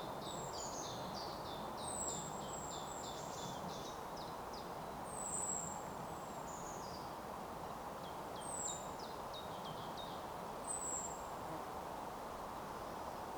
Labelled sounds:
Common Blackbird (Turdus merula)
- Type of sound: alarm to A. nisus